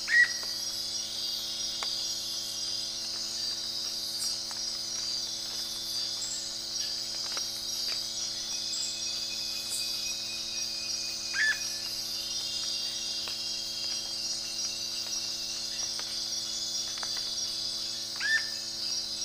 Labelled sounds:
Wallace's Owlet-nightjar (Aegotheles wallacii)
- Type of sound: call